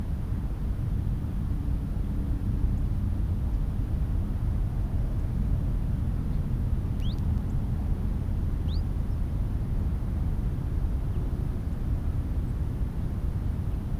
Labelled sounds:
Little Bunting (Emberiza pusilla)
- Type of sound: flight call
- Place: Wellerlooi, Bergen, Hamert, Pikmeeuwenwater, Netherlands
- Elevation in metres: 30
- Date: 2023-10-06 09:48